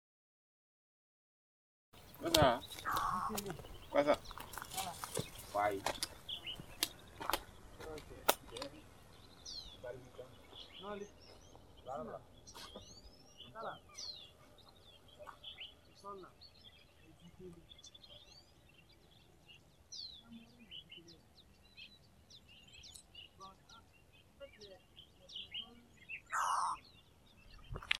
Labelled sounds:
Bearded Barbet (Lybius dubius)
- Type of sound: call
- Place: Karfiguela, Burkina Faso
- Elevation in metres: 278
- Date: 2011-03-23 09:20
- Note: call from a perch